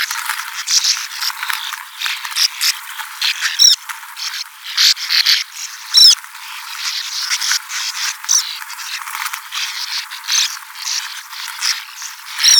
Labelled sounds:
Pale Martin (Riparia diluta)